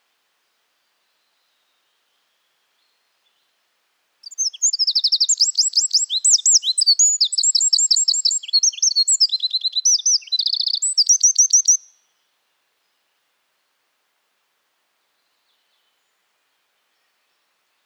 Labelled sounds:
Eurasian Wren (Troglodytes troglodytes)
- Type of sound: song